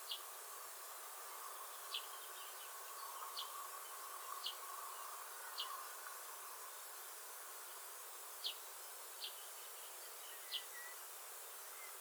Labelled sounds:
Eurasian Tree Sparrow (Passer montanus)